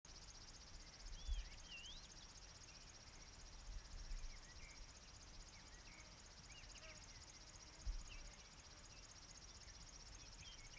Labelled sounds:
River Warbler (Locustella fluviatilis)
- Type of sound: song
- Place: Härjedalen, Jämtlands län, Sweden
- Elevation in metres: 650
- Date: 2020-06-28 00:05